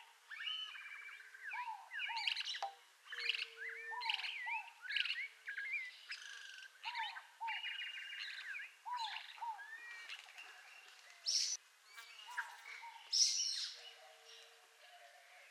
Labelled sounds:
Rufous-backed Thrush (Turdus rufopalliatus)